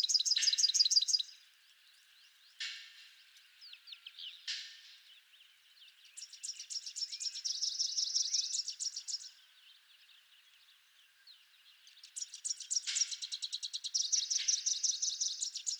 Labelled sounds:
Rufous-capped Warbler (Basileuterus rufifrons)
- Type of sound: song